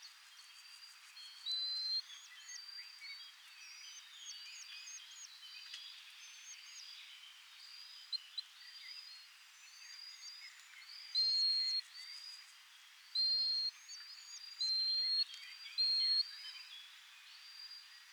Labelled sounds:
Common Sandpiper (Actitis hypoleucos)